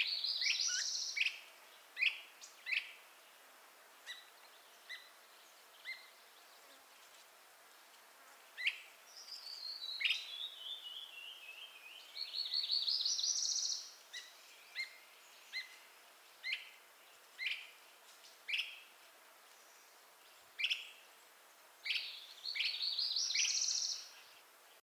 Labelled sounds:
Nutting's Flycatcher (Myiarchus nuttingi)